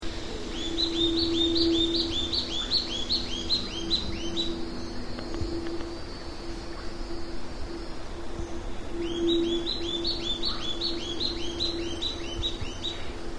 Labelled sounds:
Spot-backed Antbird (Hylophylax naevius)
- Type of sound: song
- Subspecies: inexpectatus
- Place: Hotel El Puente, Villa Tunari, Cochabamba, Bolivia
- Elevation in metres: 350
- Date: 1996-12-09 8:10